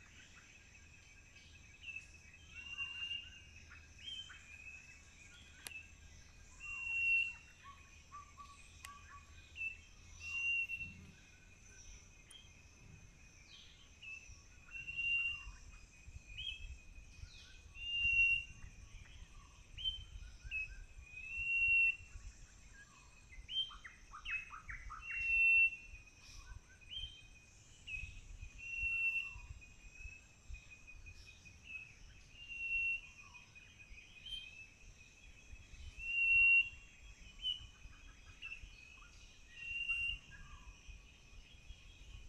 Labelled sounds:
Pale-breasted Illadopsis (Illadopsis rufipennis)
- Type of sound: song